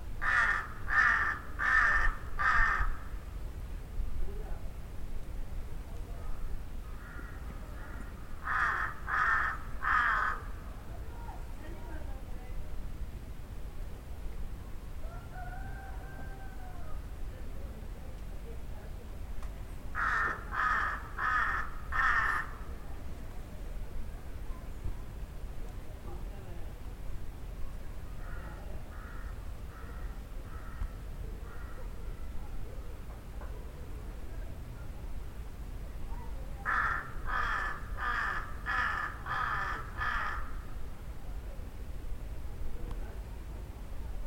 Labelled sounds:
Large-billed Crow (Corvus macrorhynchos)
- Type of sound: call